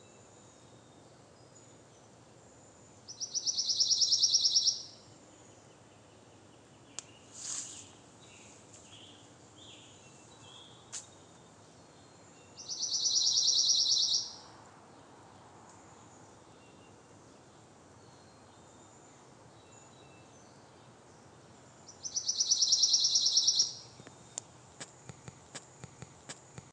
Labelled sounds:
Pine Warbler (Setophaga pinus)
- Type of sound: song